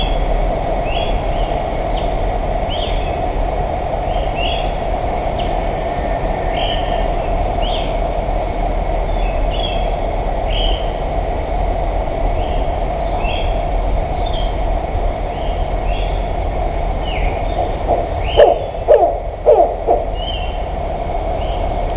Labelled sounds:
Rufous-legged Owl (Strix rufipes)
- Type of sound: call